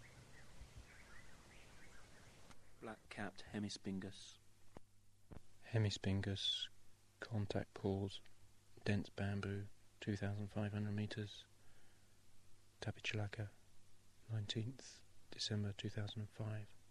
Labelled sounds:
White-browed Hemispingus (Kleinothraupis auricularis)